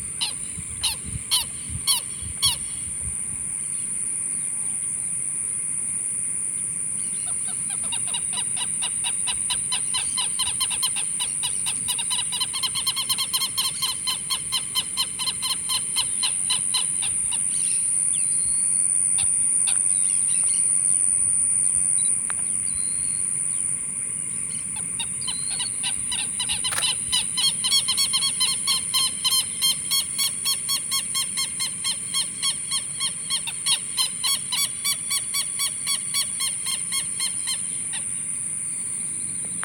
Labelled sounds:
Southern Lapwing (Vanellus chilensis)
- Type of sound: call